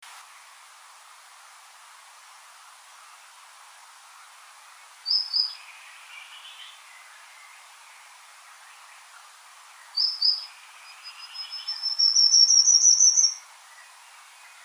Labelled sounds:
Black Redstart (Phoenicurus ochruros)
- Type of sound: alarm call, song
- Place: Augsburg, Hugenotten Weg -7brusta.nihol, Germany
- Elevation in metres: 500
- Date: 2017-05-25 11:00
- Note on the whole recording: in mixed forest -- sound was trapped :habi-{WIS.bach}